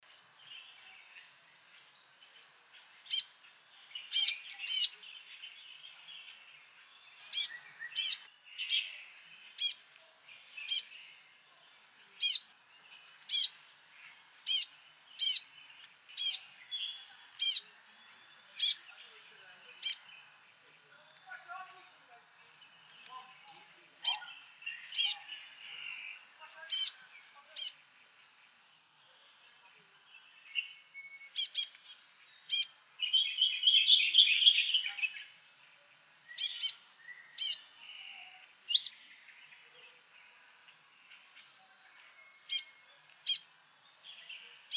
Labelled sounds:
Yellow-bellied Tit (Pardaliparus venustulus)
- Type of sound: call
- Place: Yingzhou Park (North Gate) (near Shanghai), Shang Hai Shi, China
- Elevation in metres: 0
- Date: 2015-04-21 06:02